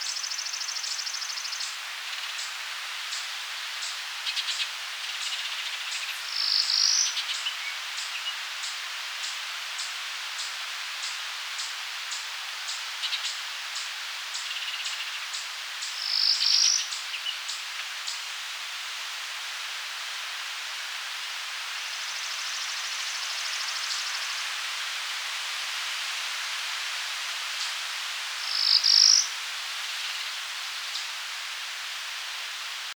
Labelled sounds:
Cerulean Warbler (Setophaga cerulea)
- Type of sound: song